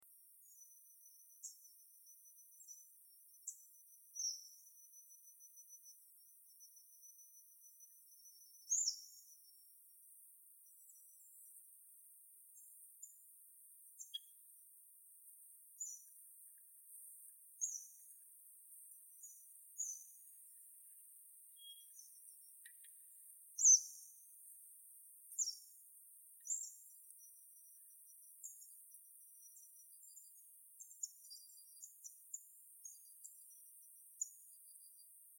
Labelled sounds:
Olive-backed Sunbird (Cinnyris jugularis)
- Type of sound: call
- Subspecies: infrenatus
- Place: Melai One, Wangi-Wangi Island, Wakatobi Regency, South East Sulawesi, Indonesia
- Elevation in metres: 10
- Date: 2010-07-12 07:00